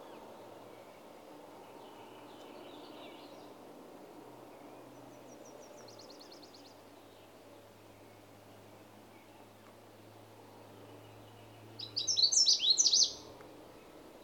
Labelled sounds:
Canada Warbler (Cardellina canadensis)